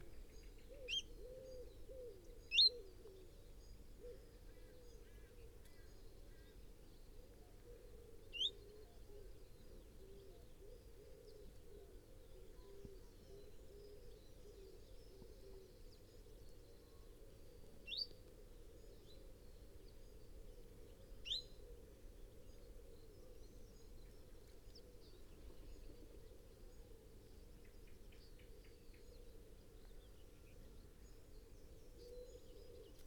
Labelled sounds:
Common Chiffchaff (Phylloscopus collybita)
- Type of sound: call
- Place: Ryedale District (near Helperthorpe), North Yorkshire, England, United Kingdom
- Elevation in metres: 80
- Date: 2016-07-19 05:31